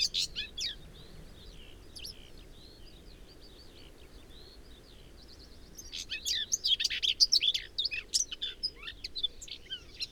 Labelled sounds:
Common Whitethroat (Curruca communis)